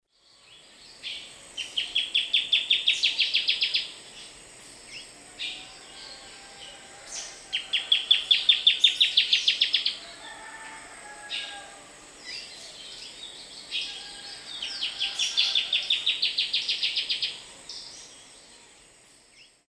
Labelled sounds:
Pacific Antwren (Myrmotherula pacifica)
- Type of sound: song
- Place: Esmeraldas: Playa de Oro, village and vicinity, Río Santiago, Ecuador
- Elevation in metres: 60
- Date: 1997-11-28